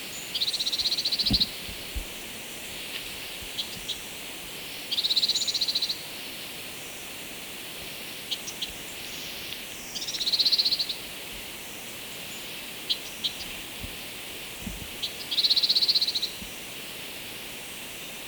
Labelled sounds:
Indonesian Serin (Chrysocorythus estherae)
- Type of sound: song